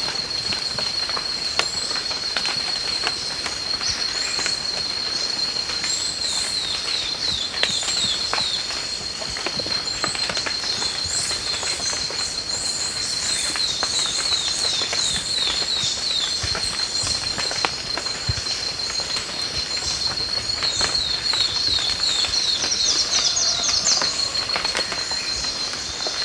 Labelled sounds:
Plain-winged Antwren (Myrmotherula behni)